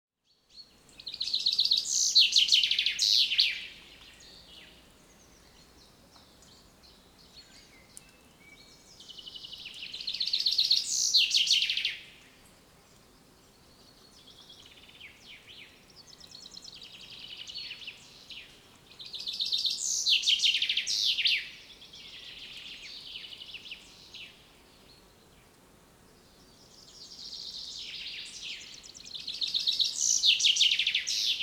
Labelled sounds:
Common Chaffinch (Fringilla coelebs)
- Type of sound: song
- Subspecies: transcaspia
- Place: Darkesh, Maneh Va Samalqan, North Khorasan Province, Iran
- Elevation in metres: 1600
- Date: 2022-04-29 15:45